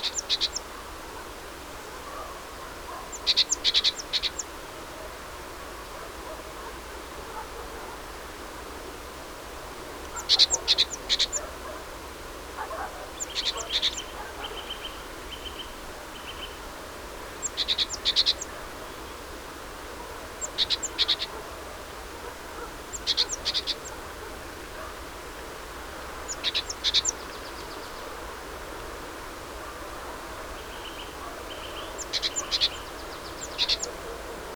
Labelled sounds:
Great Tit (Parus major)